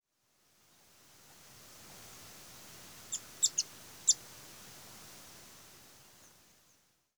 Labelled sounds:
Pechora Pipit (Anthus gustavi)
- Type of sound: call, flight call
- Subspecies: gustavi
- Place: Jiuduansha Wetland National Nature Reserve, Shanghai, China
- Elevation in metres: 0
- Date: 2023-09-08 05:41